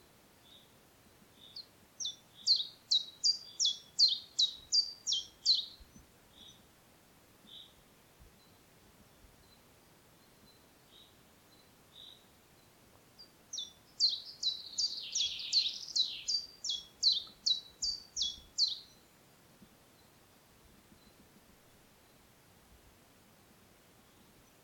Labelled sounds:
Common Chiffchaff (Phylloscopus collybita)
- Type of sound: song